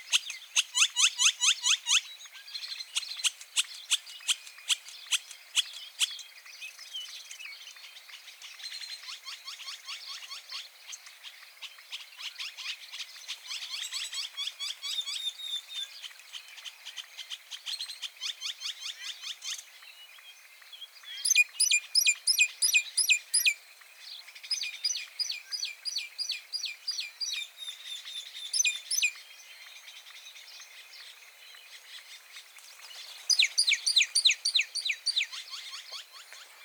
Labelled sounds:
Great-tailed Grackle (Quiscalus mexicanus)
- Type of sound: song